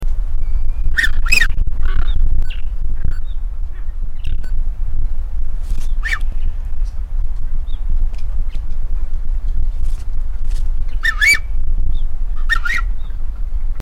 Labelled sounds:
Nazca Booby (Sula granti)
- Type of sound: call
- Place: Genovesa, Galapagos, Ecuador
- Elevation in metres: 0
- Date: 2008-02-12 9:00
- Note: Call from adult, probably male